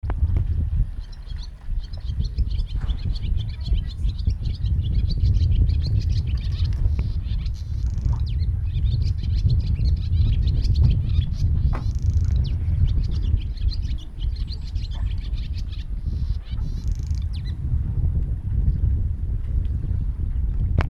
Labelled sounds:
Barn Swallow (Hirundo rustica)
- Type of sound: song
- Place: Gdańsk, Gdańsk, pomorskie, Poland
- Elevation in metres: 0
- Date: 2019-07-11 15:00